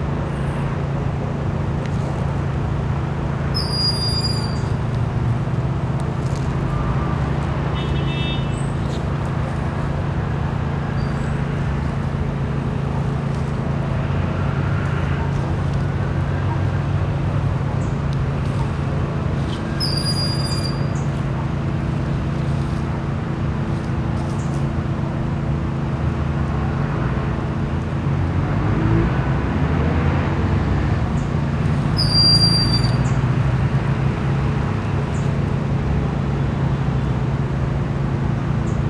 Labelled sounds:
Broad-winged Hawk (Buteo platypterus)
- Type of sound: call